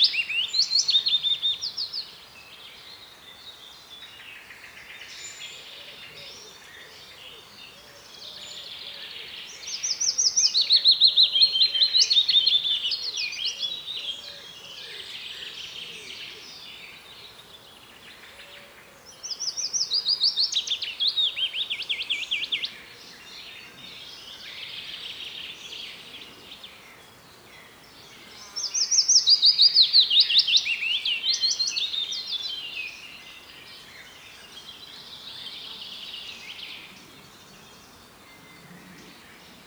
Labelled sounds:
Willow Warbler (Phylloscopus trochilus)
- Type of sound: song